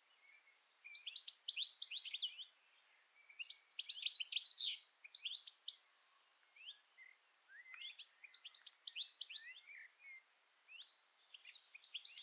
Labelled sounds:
European Goldfinch (Carduelis carduelis)
- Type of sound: song